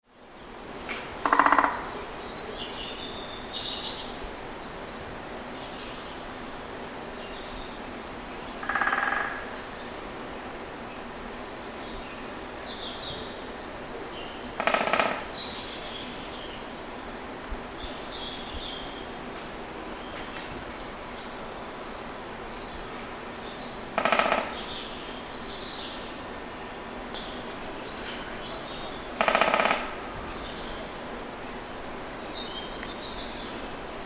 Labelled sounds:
Great Spotted Woodpecker (Dendrocopos major)
- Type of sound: drumming
- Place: Sisalde, Ames, A Coruña, Galicia, Spain
- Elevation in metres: 30
- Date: 2021-09-19 10:30
- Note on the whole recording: Two or three birds Drumming a duet in a cool september morning